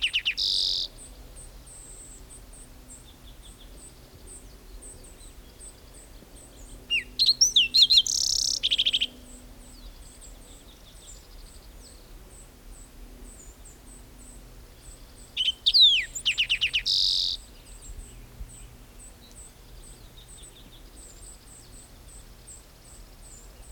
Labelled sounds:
Green-tailed Towhee (Pipilo chlorurus)
- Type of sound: song